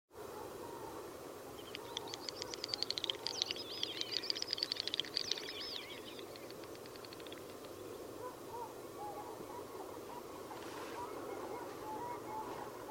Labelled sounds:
Great Snipe (Gallinago media)
- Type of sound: song
- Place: Östen, Västergötland, Sweden
- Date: 2010-05-09 21:46